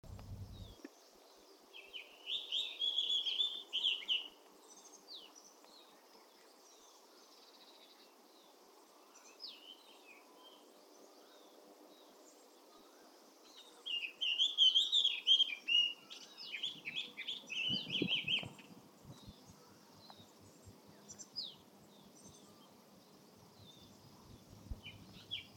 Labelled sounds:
Spiny Babbler (Turdoides nipalensis)
- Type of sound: song
- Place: Shanti Stupa, Pokhara, Nepal
- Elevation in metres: 1200
- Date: 2017-04-10 06:49
- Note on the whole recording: Removed some wind rumble with Spectralayers